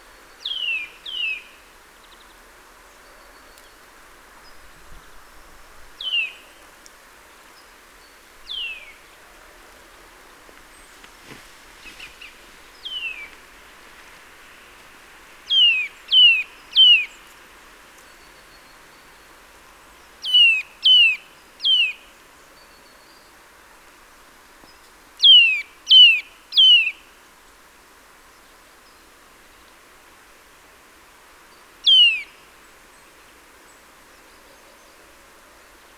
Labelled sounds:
Eurasian Nuthatch (Sitta europaea)
- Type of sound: song